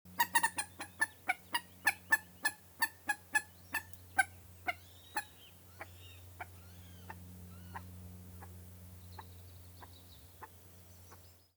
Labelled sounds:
Common Moorhen (Gallinula chloropus)
- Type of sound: call
- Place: Clonberton, Meath, County Meath, Ireland
- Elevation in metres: 30
- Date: 2022-05-03 12:00